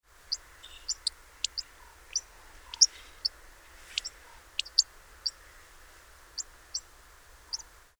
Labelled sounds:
Corn Bunting (Emberiza calandra)
- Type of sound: call, conflict
- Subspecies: calandra
- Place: Gmina Dąbrówka (near Dąbrówka), wołomiński, mazowieckie, Poland
- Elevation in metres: 90
- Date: 2017-02-02 14:00